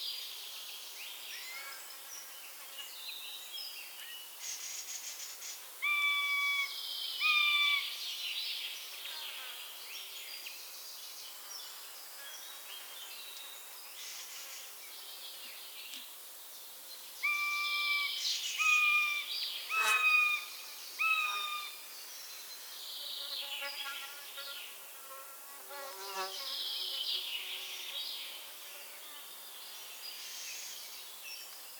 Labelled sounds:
Common Buzzard (Buteo buteo)